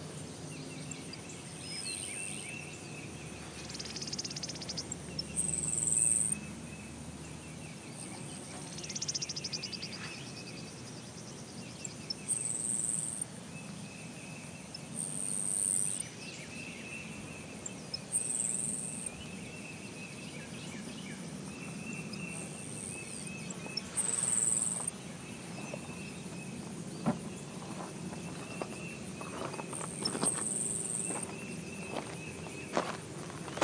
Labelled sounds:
Grasshopper Sparrow (Ammodramus savannarum)
- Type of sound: song